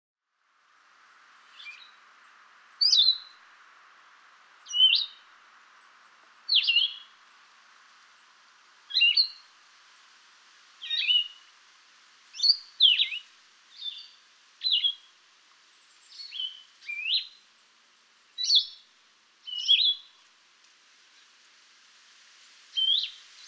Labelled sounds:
Blue-headed Vireo (Vireo solitarius)
- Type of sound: song
- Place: South River (near Lyndhurst), Augusta County, Virginia, United States
- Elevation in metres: 700
- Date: 2017-10-19 10:30
- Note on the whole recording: Spontaneous song of two birds countersinging in a small flock of passerines